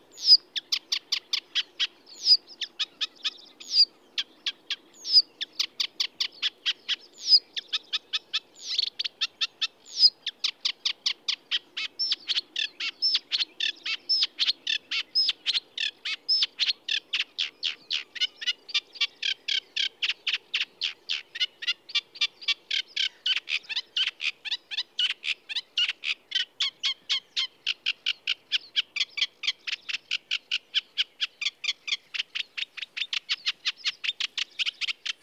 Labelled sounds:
Eurasian Reed Warbler (Acrocephalus scirpaceus)
- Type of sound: song